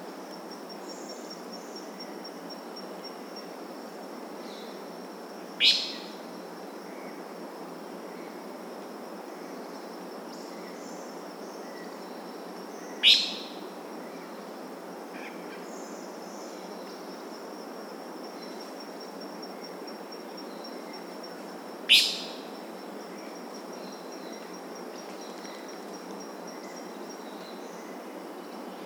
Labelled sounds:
Pale-browed Treehunter (Cichlocolaptes leucophrus)
- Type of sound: call